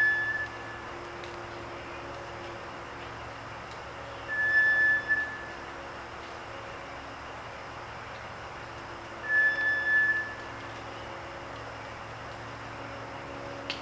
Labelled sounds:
Cinereous Tinamou (Crypturellus cinereus)
- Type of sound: song